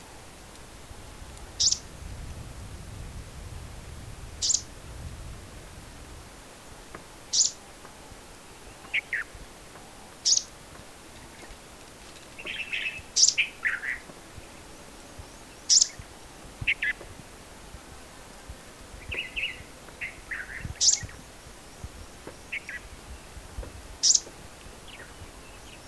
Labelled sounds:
Rufous-fronted Prinia (Prinia buchanani)
- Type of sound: call
- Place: Tal, Kutch, Gujarat, India
- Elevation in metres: 0
- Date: 2012-02-20 10:00
- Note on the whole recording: Two in bushes on rocky hills with some trees at edge of plains